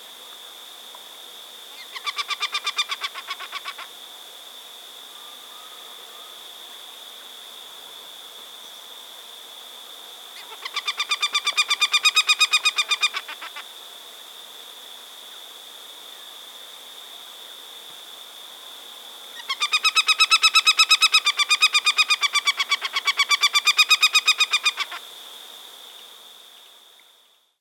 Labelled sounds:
Aplomado Falcon (Falco femoralis)
- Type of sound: song